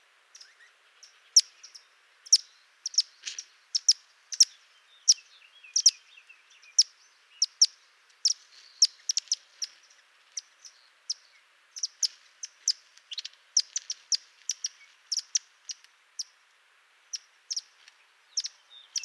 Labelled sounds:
Rivoli's Hummingbird (Eugenes fulgens)
- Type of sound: call